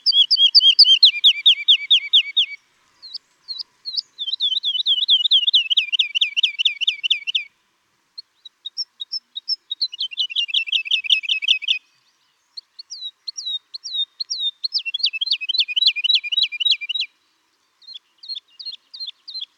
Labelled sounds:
Woodlark (Lullula arborea)